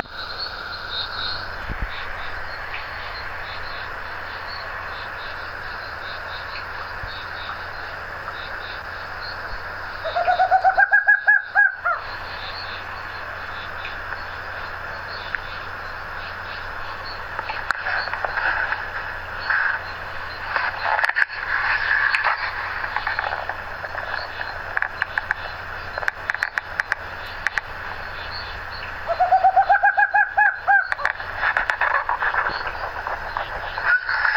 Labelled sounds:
Koepcke's Screech Owl (Megascops koepckeae)
- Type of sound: song